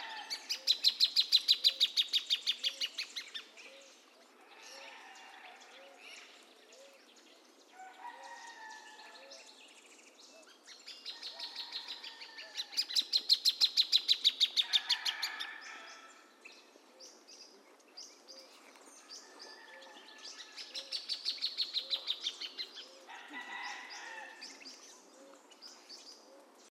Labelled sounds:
Plain Thornbird (Phacellodomus inornatus)